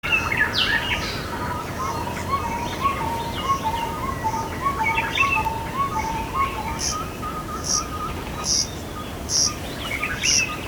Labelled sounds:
Black-collared Barbet (Lybius torquatus)
- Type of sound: call, song
- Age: adult
- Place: Dududu (near Emahlathini), Ugu District Municipality, KwaZulu-Natal, South Africa
- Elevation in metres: 240
- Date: 2023-12-21 09:00